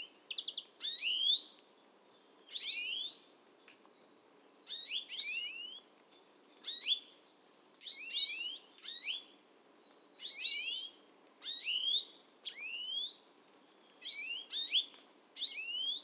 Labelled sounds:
European Greenfinch (Chloris chloris)